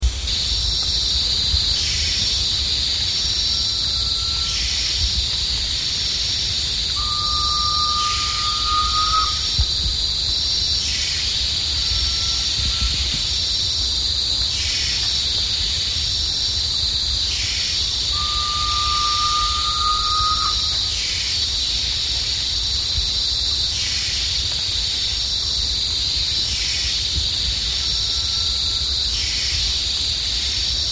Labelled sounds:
Black-crowned Pitta (Erythropitta ussheri)
- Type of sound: song
- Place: Borneo Rainforest Lodge, Danum Valley, Sabah, Borneo, Malaysia
- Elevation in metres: 150
- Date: 1996-12-24 09:30